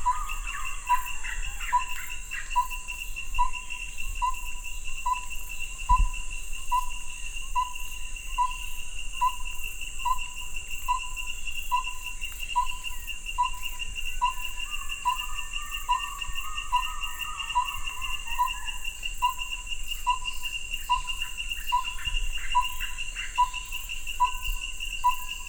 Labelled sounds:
Red-rumped Tinkerbird (Pogoniulus atroflavus)
- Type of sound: song